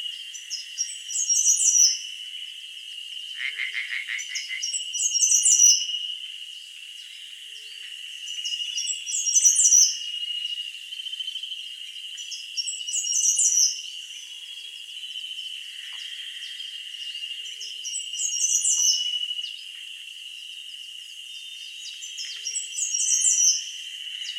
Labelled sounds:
White-lored Warbler (Myiothlypis conspicillata)
- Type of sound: song